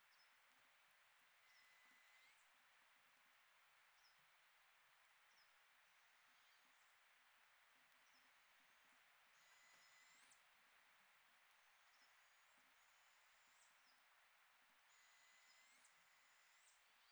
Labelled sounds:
Northern Hawk-Owl (Surnia ulula)